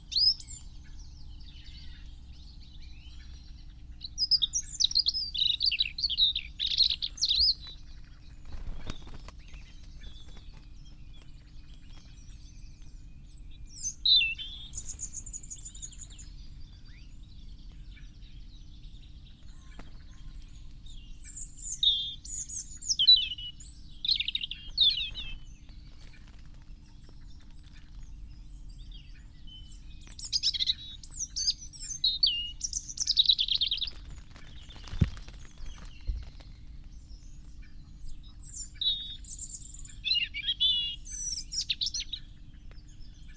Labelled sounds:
European Robin (Erithacus rubecula)
- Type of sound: song